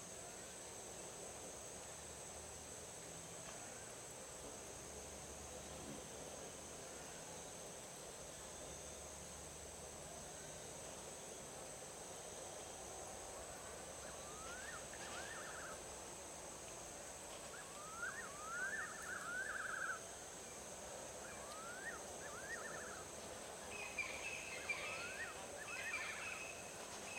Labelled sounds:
Fiery-necked Nightjar (Caprimulgus pectoralis)
- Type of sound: song